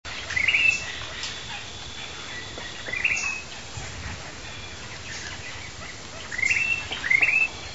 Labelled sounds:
White-bellied Wren (Uropsila leucogastra)
- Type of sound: song
- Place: Bajo Trail, Chan Chich, Belize
- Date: 2000-03-28